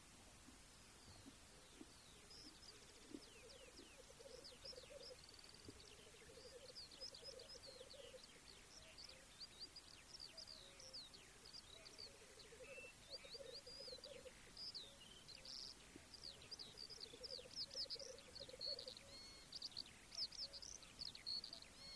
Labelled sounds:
Black Grouse (Lyrurus tetrix)
- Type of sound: song
- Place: Niedersachsen, Germany
- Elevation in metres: 90
- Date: 2021-05-29 06:43
- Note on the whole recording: Tascam DR-05X – recording not modified. Habitat: heath land